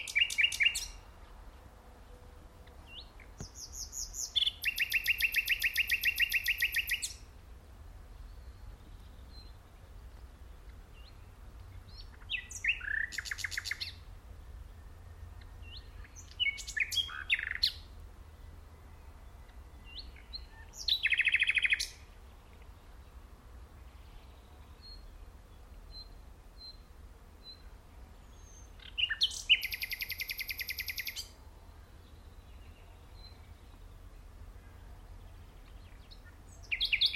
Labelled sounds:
Common Nightingale (Luscinia megarhynchos)
- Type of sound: song